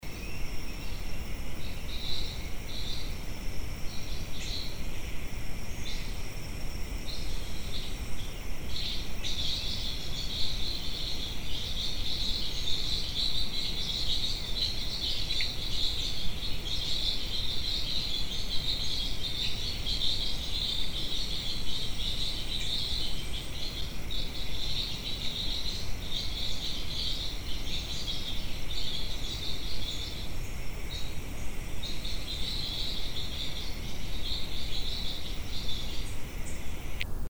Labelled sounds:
Spectacled Parrotlet (Forpus conspicillatus)
- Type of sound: call
- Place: Estacion La Pradera (parte alta), Municipio Don Matias, Antioquia, Colombia
- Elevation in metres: 1550
- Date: 2000-06-19 10:00